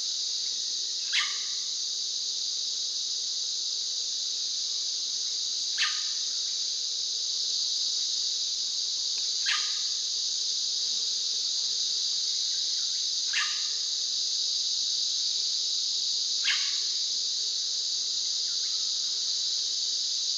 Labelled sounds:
Tooth-billed Bowerbird (Scenopoeetes dentirostris)
- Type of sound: call